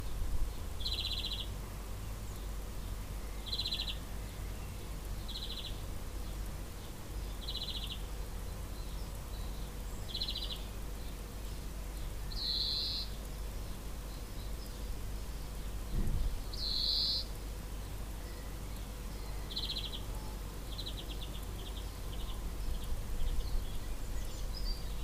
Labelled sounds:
European Greenfinch (Chloris chloris)
- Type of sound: song
- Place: Roosendaal, Roosendaal, Noord-Brabant, Netherlands
- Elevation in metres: 10
- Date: 2021-03-24 16:27